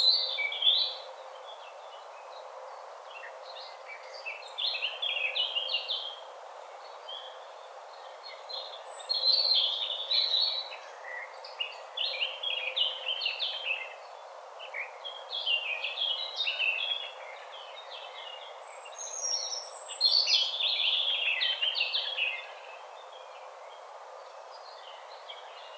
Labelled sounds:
European Robin (Erithacus rubecula)
- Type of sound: song